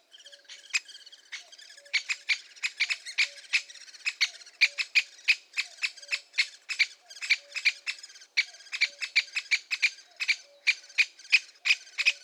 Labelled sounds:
Great Spotted Woodpecker (Dendrocopos major)